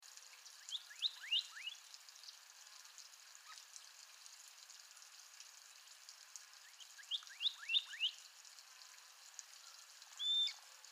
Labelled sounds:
Pyrrhuloxia (Cardinalis sinuatus)
- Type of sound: song
- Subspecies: sinuatus
- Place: San Bernardino National Wildlife Refuge, Cochise County, Arizona, United States
- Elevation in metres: 1100
- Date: 2020-03-31 10:33